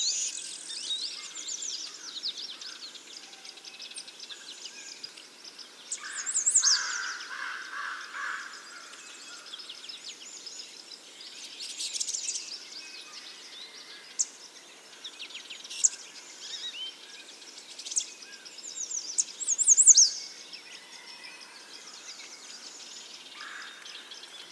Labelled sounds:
American Redstart (Setophaga ruticilla)
- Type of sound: song